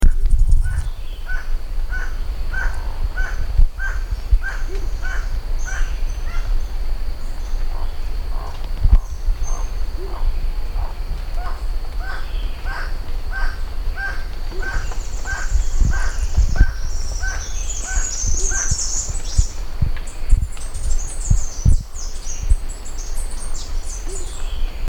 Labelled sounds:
Crimson-rumped Toucanet (Aulacorhynchus haematopygus)
- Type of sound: song
- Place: Mindo, Pichincha, Ecuador
- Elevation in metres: 1300
- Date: 2003-02-10 7:00